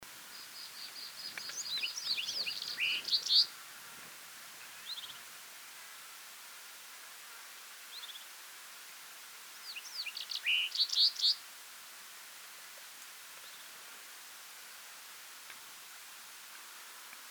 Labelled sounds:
Brimstone Canary (Crithagra sulphurata)
- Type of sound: call, song
- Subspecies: sulphurata
- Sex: male
- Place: Kwaa ttu camp, Swartland Local Municipality, West Coast DC, Western Cape, South Africa
- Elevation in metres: 80
- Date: 2019-10-20 12:33